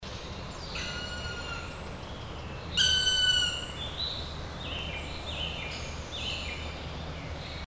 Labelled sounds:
Black Woodpecker (Dryocopus martius)
- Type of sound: call
- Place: Tahitótfalu, Szentendrei, Pest County, Hungary
- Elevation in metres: 100
- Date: 2016-06-26 07:35
- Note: The recording was not modified. Two Black Woodpeckers responded to one another, one of them being perched nearby, high in a tree within a gallery forest along the Danube River. Probably two recently fledged juveniles